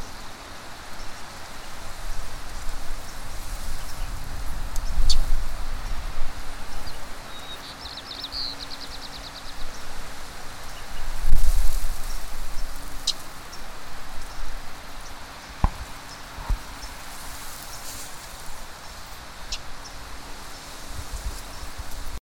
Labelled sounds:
Common Yellowthroat (Geothlypis trichas)